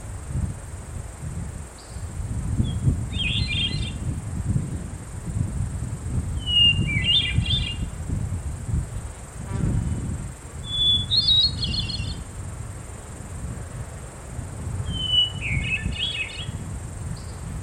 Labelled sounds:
Hermit Thrush (Catharus guttatus)
- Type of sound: song